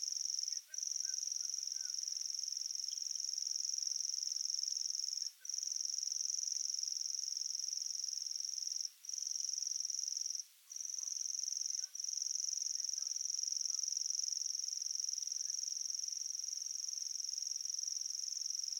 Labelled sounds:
Common Grasshopper Warbler (Locustella naevia)
- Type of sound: song